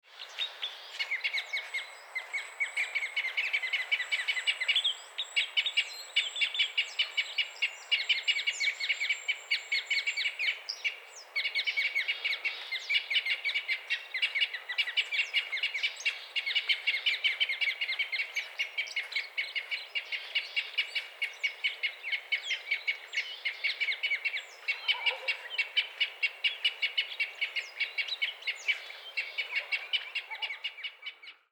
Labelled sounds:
Red Crossbill (Loxia curvirostra)
- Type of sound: call
- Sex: male
- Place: Gmina Lipowiec Kościelny, mławski, mazowieckie, Poland
- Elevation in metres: 160
- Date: 2014-02-14 12:00
- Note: Two males: adult and immature